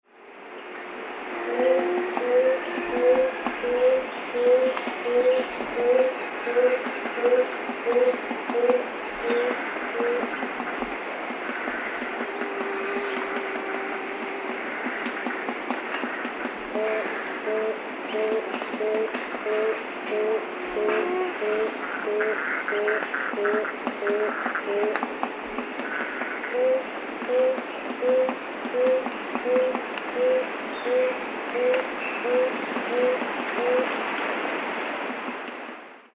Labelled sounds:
Five-colored Barbet (Capito quinticolor)
- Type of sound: call, song
- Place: Esmeraldas: Awacachi Biological Corridor, Río Bogotá area, Ecuador
- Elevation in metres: 100
- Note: Moore et al. 2013: Bird Sounds of Ecuador DVD Group of 4 or more